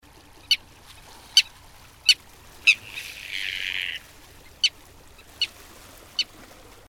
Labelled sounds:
South American Tern (Sterna hirundinacea)
- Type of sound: call
- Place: Ushuaia, Tierra del Fuego, Argentina
- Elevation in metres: 0
- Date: 2011-11-01 07:00
- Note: natural vocalization; calls from a pair of birds flying just off shore